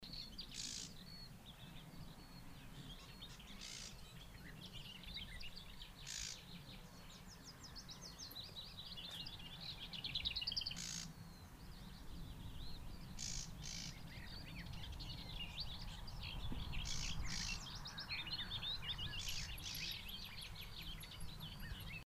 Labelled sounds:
Blyth's Reed Warbler (Acrocephalus dumetorum)
- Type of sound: alarm call
- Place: Ottenby, Öland, Sweden
- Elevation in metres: 10
- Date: 2014-05-19 12:00